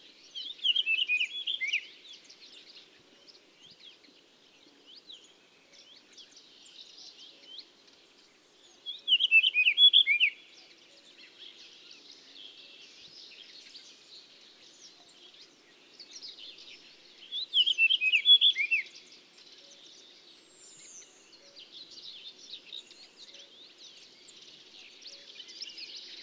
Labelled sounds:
Blue Rock Thrush (Monticola solitarius)
- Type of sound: song